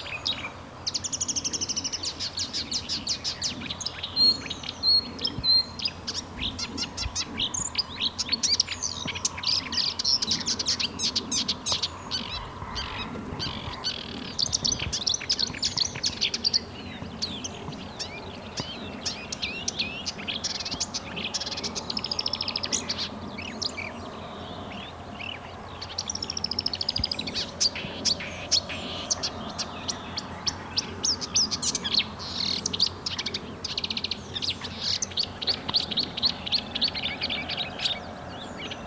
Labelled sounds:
Marsh Warbler (Acrocephalus palustris)
- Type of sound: song